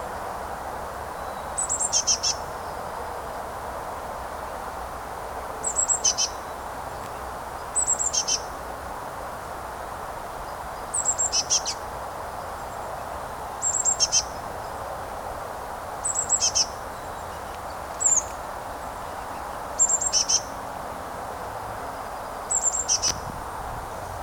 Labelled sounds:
Eurasian Blue Tit (Cyanistes caeruleus)
- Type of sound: call